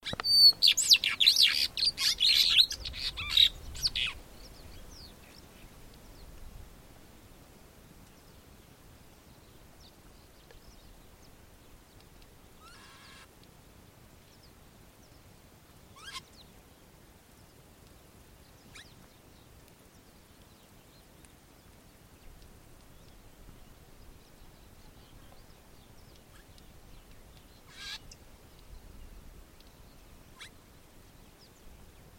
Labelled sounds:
Donaldson Smith's Sparrow-Weaver (Plocepasser donaldsoni)
- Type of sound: song
- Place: Buffalo Springs and Samburu Reserves, Isiolo, Kenya
- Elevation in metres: 850
- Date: 2015-04-05 11:00